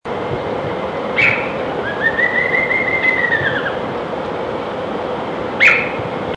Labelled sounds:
Spot-breasted Antvireo (Dysithamnus stictothorax)
- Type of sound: song
- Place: Taquara City Park - Duque de Caxias - RJ, Brazil
- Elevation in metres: 300
- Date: 2005-06-26 08:15